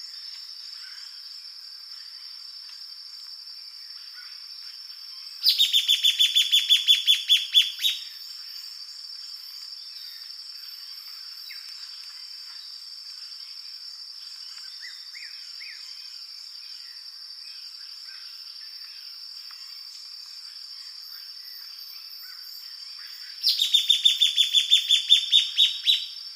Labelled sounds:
Lesser Woodcreeper (Xiphorhynchus fuscus)
- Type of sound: song